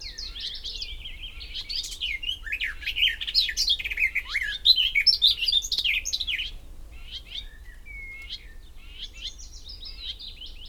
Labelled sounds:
Garden Warbler (Sylvia borin)
- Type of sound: song